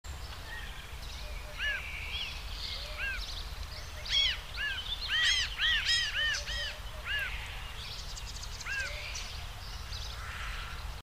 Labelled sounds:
Iberian Magpie (Cyanopica cooki)
- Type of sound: call, flight call
- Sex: female, male
- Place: río parroso, cantillana, sevilla, andalucía, Spain
- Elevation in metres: 20
- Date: 2017-06-04
- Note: secuencias de llamada de una pareja construyendo su nido en un pequeño acebuche. A veces acudían otros miembros que se suponen eran ayudantes de esta pareja. EL hábitat es una arboleda de eucaliptos y acebuches mezclados cerca de un río